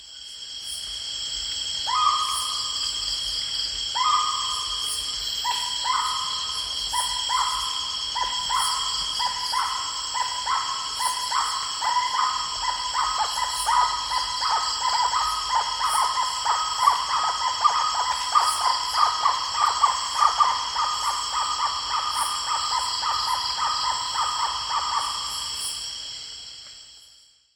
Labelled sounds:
Asian Barred Owlet (Glaucidium cuculoides)
- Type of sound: song
- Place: Huai Kha Khaeng Wildlife Sanctuary, Amphoe Mae Poen, Chang Wat Nakhon Sawan, Thailand
- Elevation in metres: 220
- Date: 2014-12-07 21:30
- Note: Accelerating song, joined by a second bird